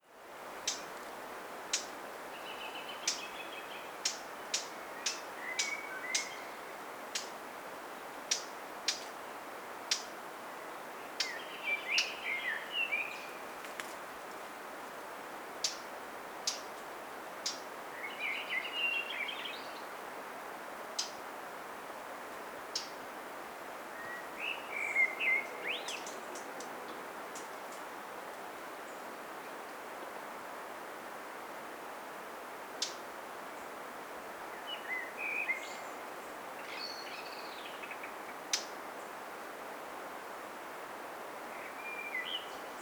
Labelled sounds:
Eurasian Blackcap (Sylvia atricapilla)
- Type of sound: call
- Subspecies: heineken
- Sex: male
- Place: Madeira, Madeira, Portugal
- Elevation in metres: 550
- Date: 2016-05-02 17:45